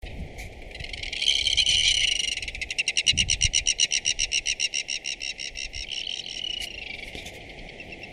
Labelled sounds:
Red-billed Tropicbird (Phaethon aethereus)
- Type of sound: flight call
- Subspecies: mesonauta
- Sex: female, male
- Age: adult
- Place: Tarrafal de Monte Trigo, Porto Novo, Cape Verde
- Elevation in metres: 50
- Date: 2024-02-01 16:00
- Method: in the hand
- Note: Filtrage du ressac des vagues à environ 60m avec avec Audacity par réjection de bande (-15dB) à 1.25 kHz. Plage avec faible niveau de houle bordée d'une falaise où les couples nichent. Présence de 3 couples au total tournoyant parfois ensemble. Vol principalement en couple à environ 20m du sol. Cri en vol principalement à mon survol